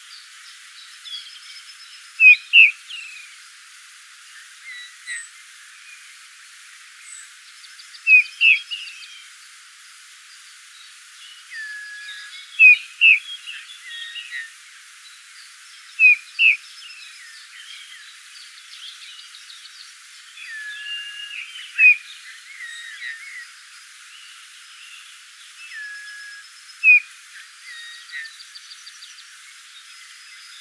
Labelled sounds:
Eurasian Bullfinch (Pyrrhula pyrrhula)
- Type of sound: song